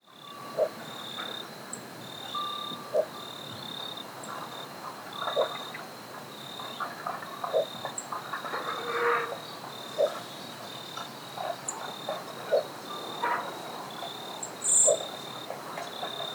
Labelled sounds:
Little Bittern (Ixobrychus minutus)
- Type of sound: call
- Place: Ribeira do Almagem Zona Norte, Tavira, Faro, Portugal
- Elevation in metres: 10
- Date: 2021-03-18 18:06